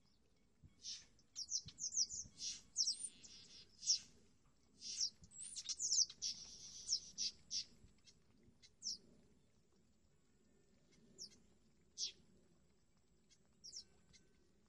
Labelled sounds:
Black-headed Weaver (Ploceus melanocephalus)